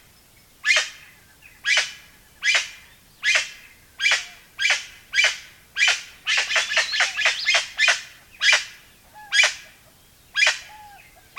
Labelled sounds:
Colombian Chachalaca (Ortalis columbiana)
- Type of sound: call